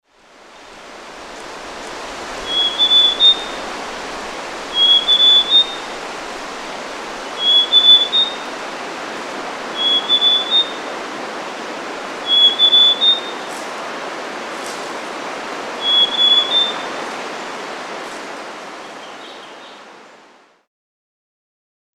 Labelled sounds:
Large Niltava (Niltava grandis)
- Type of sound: song
- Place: Mount Fansipan, Vietnam
- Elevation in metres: 2800